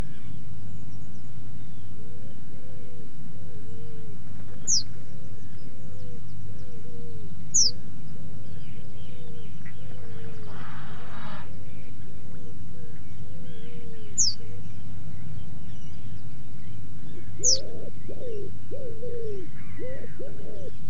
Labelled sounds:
Common Reed Bunting (Emberiza schoeniclus)
- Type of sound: call
- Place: Carne, Wexford, County Wexford, Ireland
- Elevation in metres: 0
- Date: 2022-07-28 07:00